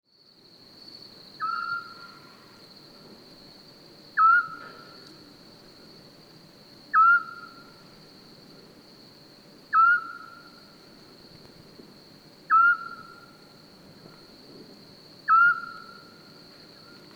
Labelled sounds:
Eurasian Scops Owl (Otus scops)
- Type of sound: song
- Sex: male
- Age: adult
- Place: Francheville, Côte-d'Or, Bourgogne-Franche-Comté, France
- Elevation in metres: 460
- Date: 2021-05-27 22:45